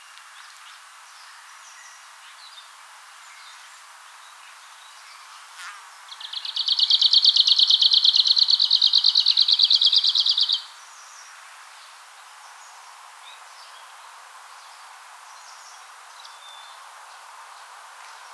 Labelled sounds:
Arctic Warbler (Phylloscopus borealis)
- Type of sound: song